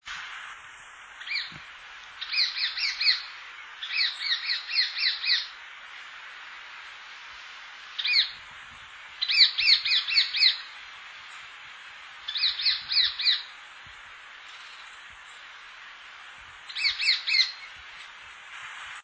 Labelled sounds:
White-collared Foliage-gleaner (Anabazenops fuscus)
- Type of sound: call
- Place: Itatiaia NP, RJ, Brazil
- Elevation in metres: 1500
- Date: 2000-07-20 08:00
- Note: Calls of one bird in bamboo searching food in dead bamboo leaves